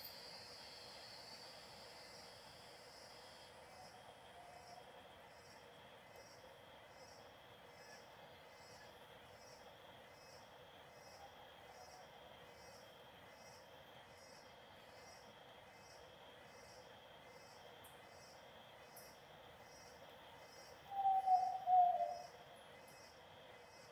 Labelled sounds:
Yellow-legged Tinamou (Crypturellus noctivagus)
- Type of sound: song